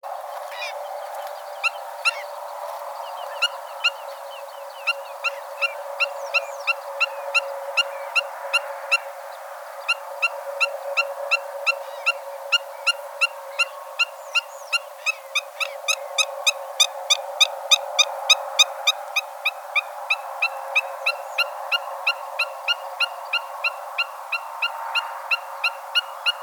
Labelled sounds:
Black-winged Stilt (Himantopus himantopus)
- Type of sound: alarm call
- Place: Kazaly District, Kyzylorda Province, Kazakhstan
- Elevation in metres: 90
- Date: 2014-05-16 06:00